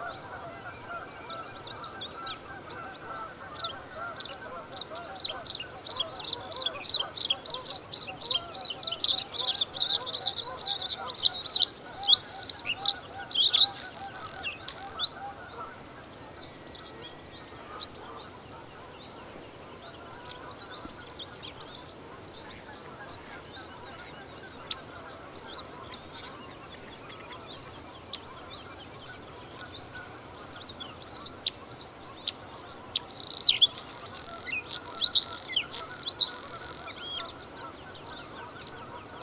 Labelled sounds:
Bluethroat (Luscinia svecica)
- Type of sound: song